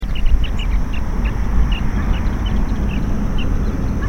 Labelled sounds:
Pectoral Sandpiper (Calidris melanotos)
- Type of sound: call
- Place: Minatitlan, refineria de SAnta Alejandrina, Veracruz, Mexico
- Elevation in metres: 40
- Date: 2013-03-29 08:30
- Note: With the refinery noise in background